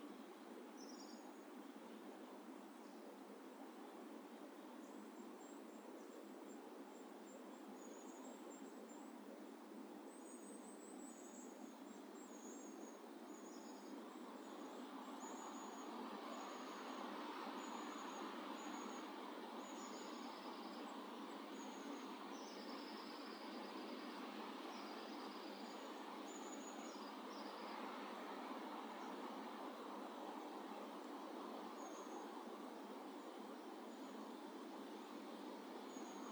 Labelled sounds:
Long-tailed Tit (Aegithalos caudatus)